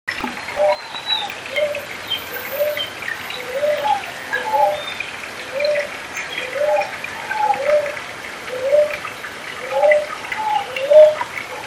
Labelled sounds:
Ruddy Ground Dove (Columbina talpacoti)
- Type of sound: song
- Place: Santa Rita do Novo Destino, Goiás, Chácara Jayrson, Brazil
- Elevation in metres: 500
- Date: 2018-11-17 11:05